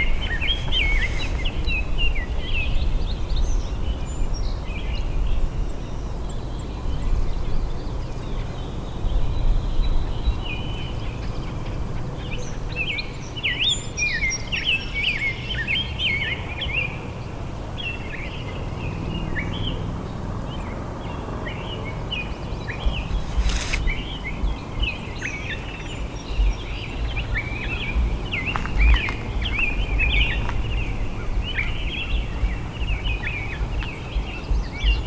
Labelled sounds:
Rose-breasted Grosbeak (Pheucticus ludovicianus)
- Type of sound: song